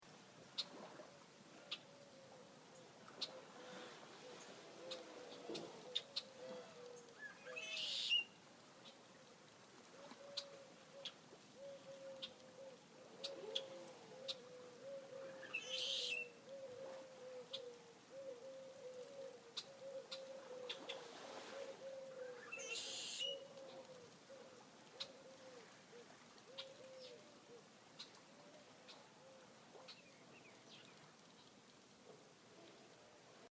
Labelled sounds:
Red-winged Blackbird (Agelaius phoeniceus)
- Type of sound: Water lapping on shore, call
- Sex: female
- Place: Casuarina, South Abaco, Bahamas
- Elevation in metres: 1
- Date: 2013-03-20 11:30
- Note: Unmodified recording of female RWB perched at the top of a bush at the back of a long beach. Faint response from some way off. Bright sun, light breeze